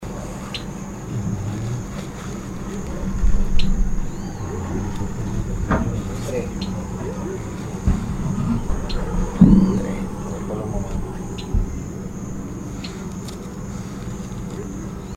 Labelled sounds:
Pied Water Tyrant (Fluvicola pica)
- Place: Arauca, Laguna Rodriguera, Colombia
- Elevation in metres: 100
- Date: 2012-06-05 09:36